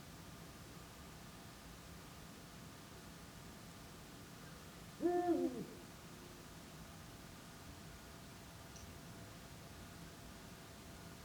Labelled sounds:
Eurasian Eagle-Owl (Bubo bubo)